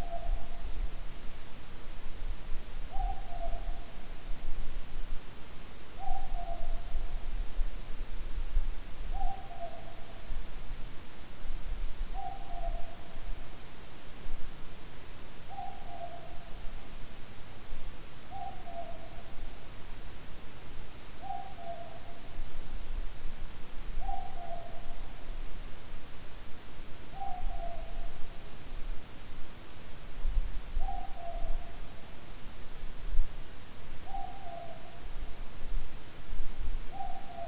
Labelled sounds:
Australian Boobook (Ninox boobook)
- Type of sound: song